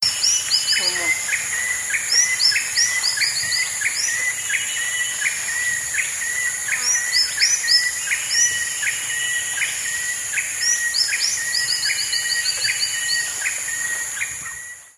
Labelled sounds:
Red-throated Sunbird (Anthreptes rhodolaemus)
- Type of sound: song
- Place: Panti Bird Sanctuary, Johor, Malaysia
- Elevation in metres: 30
- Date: 2019-06-30 10:30